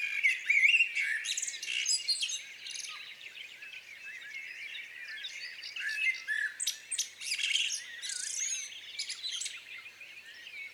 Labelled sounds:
Common Blackbird (Turdus merula)
- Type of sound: song